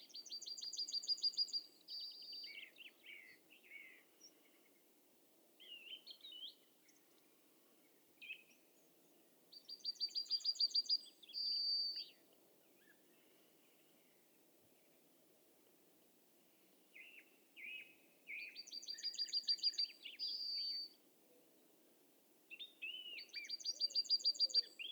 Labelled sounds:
Yellowhammer (Emberiza citrinella)
- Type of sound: song